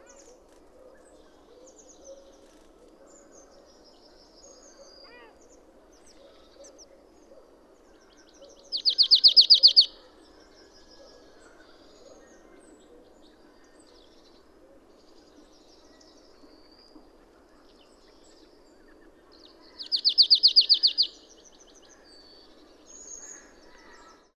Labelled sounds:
Marsh Tit (Poecile palustris)
- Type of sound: song